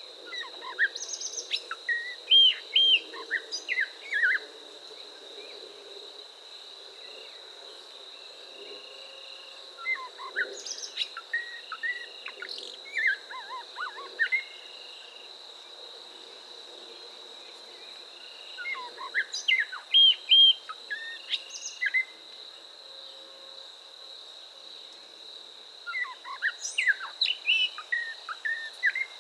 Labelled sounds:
Blue Mockingbird (Melanotis caerulescens)
- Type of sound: song